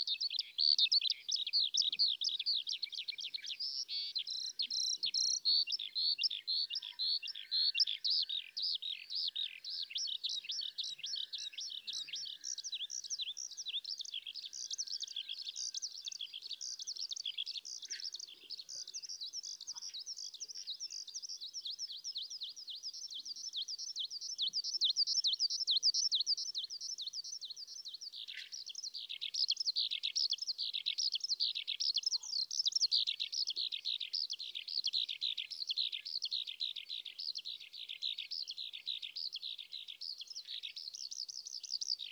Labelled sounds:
Oriental Skylark (Alauda gulgula)
- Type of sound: song